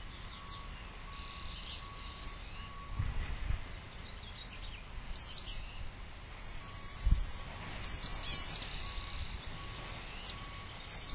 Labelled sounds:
Chestnut-backed Chickadee (Poecile rufescens)
- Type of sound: call